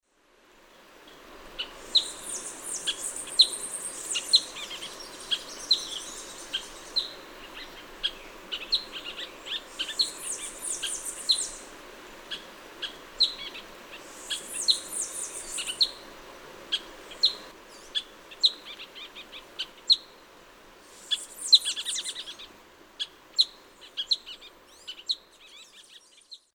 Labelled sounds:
Thick-billed Euphonia (Euphonia laniirostris)
- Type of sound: song
- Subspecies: hypoxantha
- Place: Manabí: Río Ayampe, Ecuador
- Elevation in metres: 50